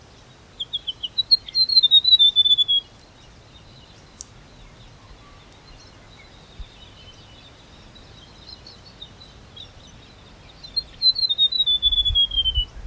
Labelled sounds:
White-throated Gerygone (Gerygone olivacea)
- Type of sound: song
- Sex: male
- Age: adult
- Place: Paddy's River (near Paddys River), Australian Capital Territory, Australia
- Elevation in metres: 600
- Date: 2021-01-30 16:00